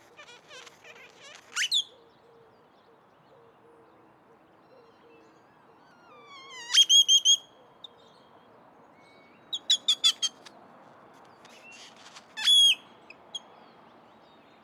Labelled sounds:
Great-tailed Grackle (Quiscalus mexicanus)